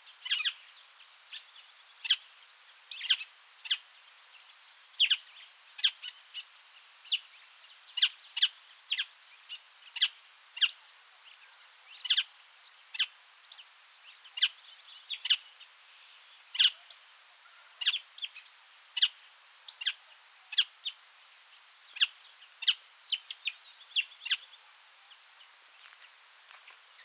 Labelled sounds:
Grey Silky-flycatcher (Ptiliogonys cinereus)
- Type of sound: call